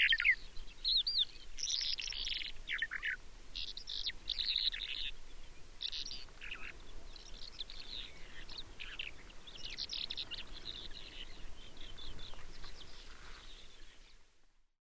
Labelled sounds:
Bimaculated Lark (Melanocorypha bimaculata)
- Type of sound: song